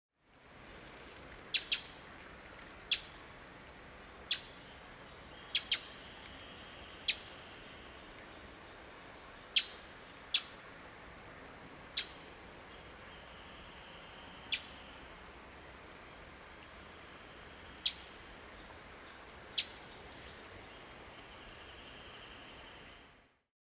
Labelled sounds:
Pacific Wren (Troglodytes pacificus)
- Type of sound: call
- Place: Patrick Point State Park, Humboldt County, California, United States
- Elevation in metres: 100
- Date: 2017-01-27 07:48